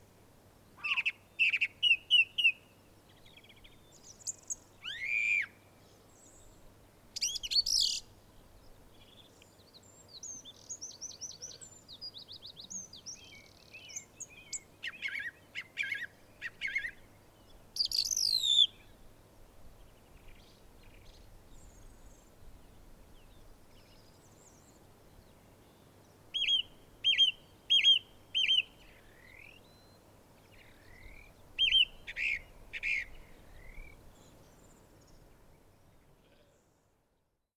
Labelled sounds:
Song Thrush (Turdus philomelos)
- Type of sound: song